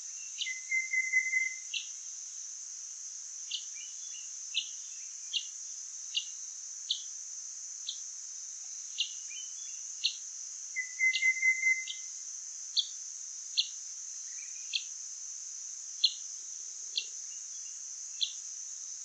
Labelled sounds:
Grey-crowned Warbler (Phylloscopus tephrocephalus)
- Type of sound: call